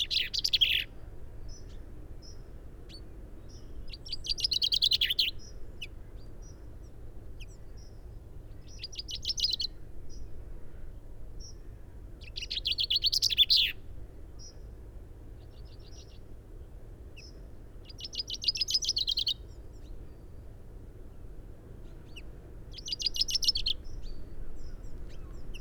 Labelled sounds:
Common Chaffinch (Fringilla coelebs)
- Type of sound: song